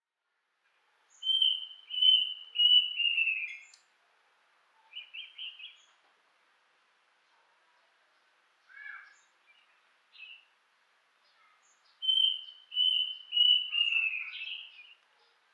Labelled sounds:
Plaintive Cuckoo (Cacomantis merulinus)
- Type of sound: song
- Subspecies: querulus
- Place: Ban Vatnak, Vientiane Prefecture, Laos
- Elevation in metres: 180
- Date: 2021-07-25 18:00